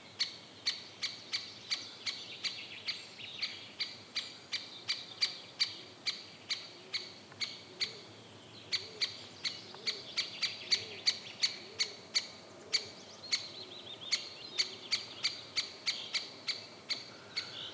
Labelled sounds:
Great Spotted Woodpecker (Dendrocopos major)
- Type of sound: call